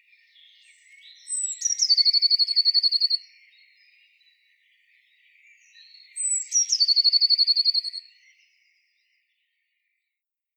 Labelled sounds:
Eurasian Blue Tit (Cyanistes caeruleus)
- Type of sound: song